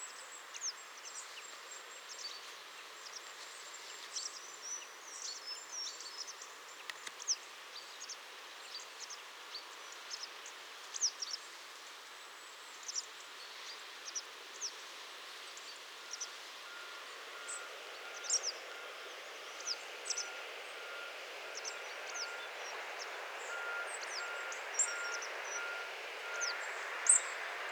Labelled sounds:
Western Yellow Wagtail (Motacilla flava)
- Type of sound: flight call
- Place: Lège-Cap-Ferret, Gironde, Nouvelle-Aquitaine, France
- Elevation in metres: 10
- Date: 2019-10-27 08:00
- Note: Late migrant